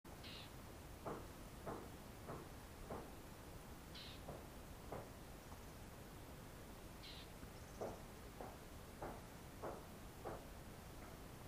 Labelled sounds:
Dartford Warbler (Curruca undata)
- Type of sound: call
- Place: ruta del agua, guillena, sevilla, andalucía, Spain
- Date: 2015-03-03